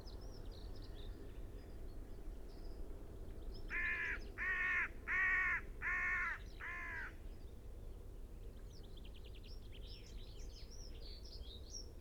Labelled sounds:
Carrion Crow (Corvus corone)